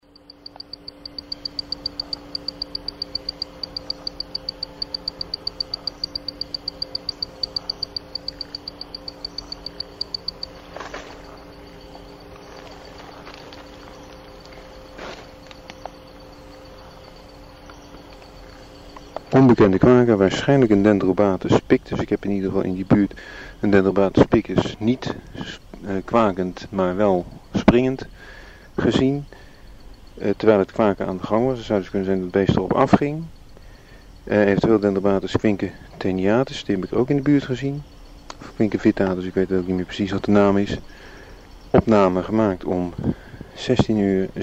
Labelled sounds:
Ameerega picta
- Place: Amazonas, Tabatinga, Brazil
- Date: 1985-11-12 16:17
- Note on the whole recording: ID by Hoogmoed: Epipedobates pictus?